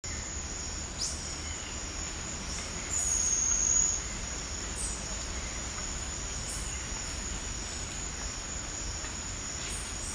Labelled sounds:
Golden-crowned Spadebill (Platyrinchus coronatus)
- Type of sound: song
- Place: Centro de Investigación y Conservación de Río Los Amigos (CICRA), Peru
- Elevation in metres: 260
- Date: 2018-08-09 09:00